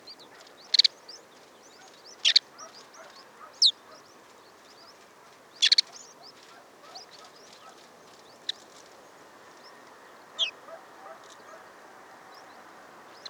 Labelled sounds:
Lapland Longspur (Calcarius lapponicus)
- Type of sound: call, flight call
- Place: Marck, Pas-de-Calais, Hauts-de-France, France
- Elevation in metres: 0
- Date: 2020-10-03 14:00